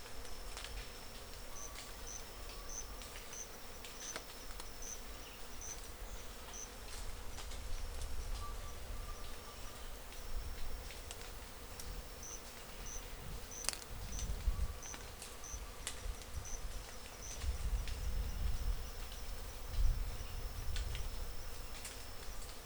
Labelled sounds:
Undulated Tinamou (Crypturellus undulatus)
- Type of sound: song